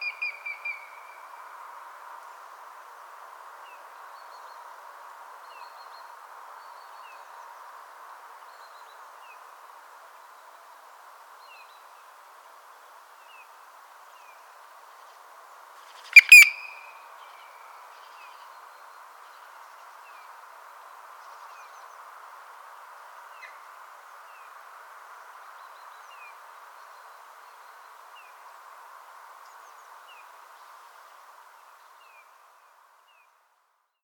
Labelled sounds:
Grey-headed Woodpecker (Picus canus)